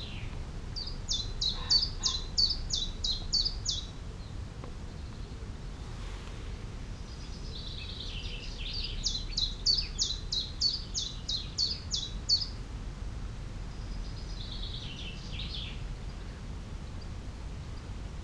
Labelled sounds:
Common Chiffchaff (Phylloscopus collybita)
- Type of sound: song